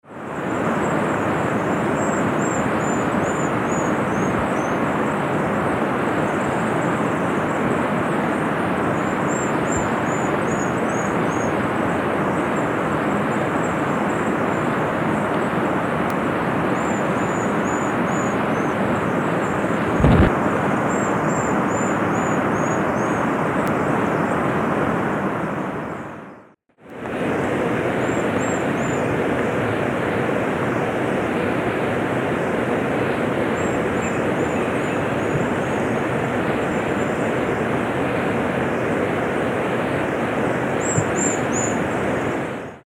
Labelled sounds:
Mountain Avocetbill (Opisthoprora euryptera)
- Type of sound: call
- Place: Napo: 4.5 km below Oyacachi, Ecuador
- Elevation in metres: 3100
- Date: 1996-01-14 6:30